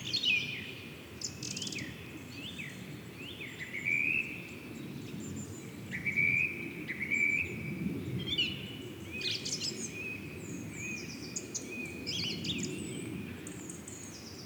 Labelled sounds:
Song Thrush (Turdus philomelos)
- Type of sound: song